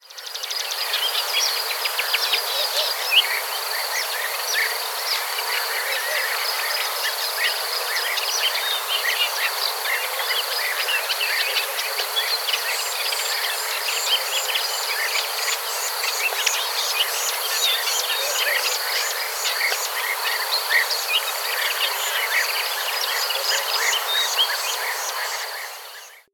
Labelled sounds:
Marsh Warbler (Acrocephalus palustris)
- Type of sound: song
- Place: City of Matlosana (near Klerksdorp), Southern DC, North West, South Africa
- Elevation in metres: 1300
- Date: 2020-11-22 17:00